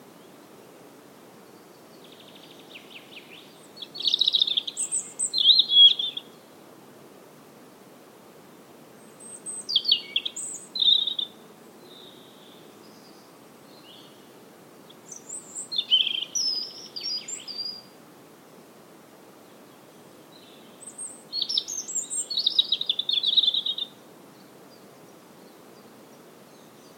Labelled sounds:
European Robin (Erithacus rubecula)
- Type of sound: song